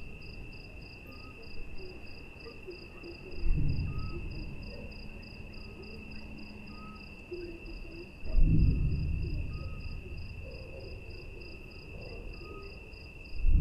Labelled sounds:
Eurasian Scops Owl (Otus scops)
- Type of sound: song